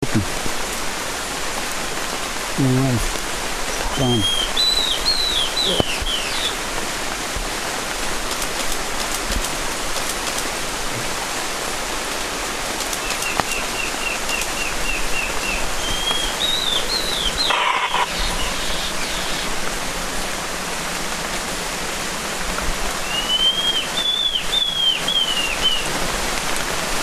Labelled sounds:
Chestnut-crested Antbird (Rhegmatorhina cristata)
- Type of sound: song
- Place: Mitu, Vaupes, Colombia
- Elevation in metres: 170
- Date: 2012-01-05 14:00